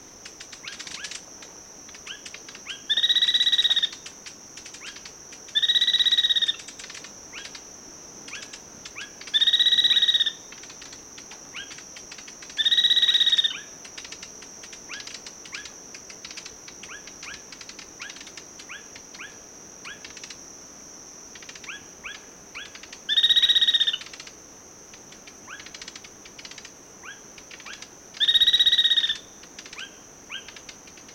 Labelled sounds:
Spillmann's Tapaculo (Scytalopus spillmanni)
- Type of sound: song